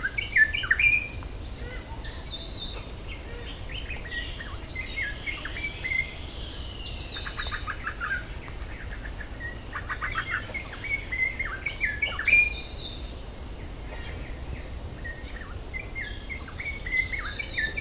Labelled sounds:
White-browed Robin-Chat (Cossypha heuglini)
- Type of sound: song